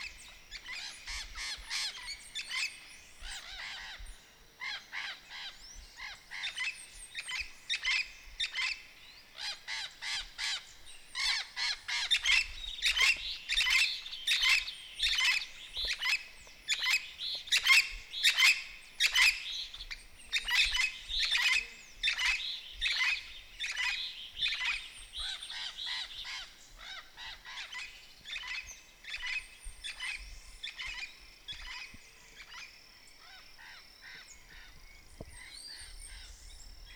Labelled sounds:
Orange-winged Amazon (Amazona amazonica)